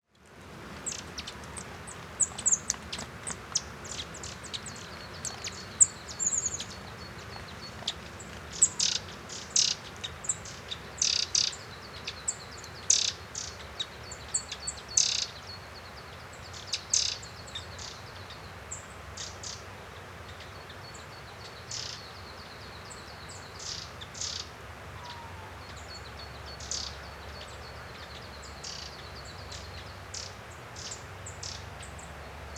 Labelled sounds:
Rufous-fronted Bushtit (Aegithalos iouschistos)
- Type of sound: call
- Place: Polangpati, Rasuwa, Bagmati Province, Nepal
- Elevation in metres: 3100
- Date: 2023-03-05 13:00